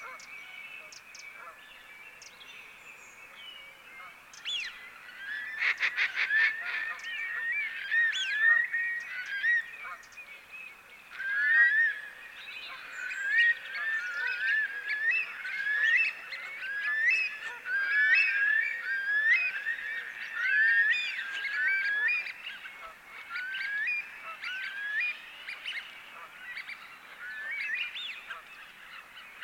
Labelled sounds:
Eurasian Curlew (Numenius arquata)
- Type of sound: call